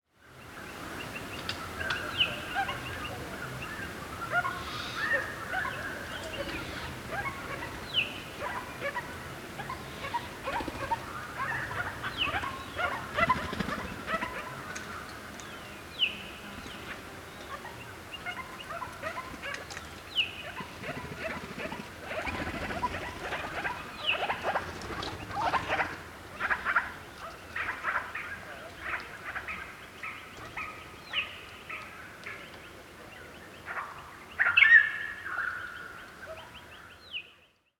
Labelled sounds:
Grey-crowned Babbler (Pomatostomus temporalis)
- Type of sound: call
- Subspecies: temporalis
- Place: The Pilliga, New South Wales, Australia
- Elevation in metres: 320
- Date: 2020-06-28 16:30